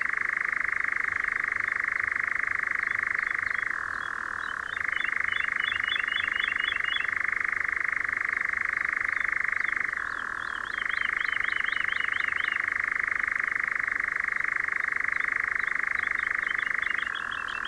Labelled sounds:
European Nightjar (Caprimulgus europaeus)
- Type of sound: song